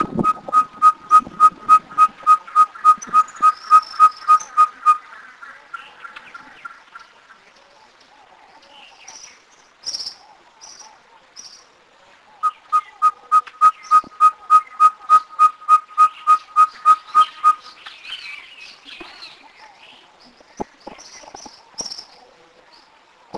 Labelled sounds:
Ferruginous Pygmy Owl (Glaucidium brasilianum)
- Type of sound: song
- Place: Llanos - Hato El Cedral, Venezuela
- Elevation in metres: 50